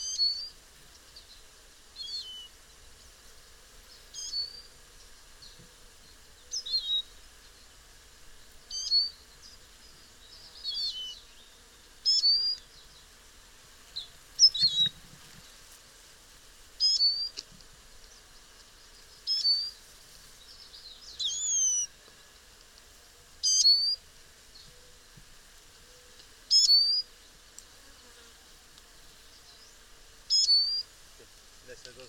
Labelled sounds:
Lesser Goldfinch (Spinus psaltria)
- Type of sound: call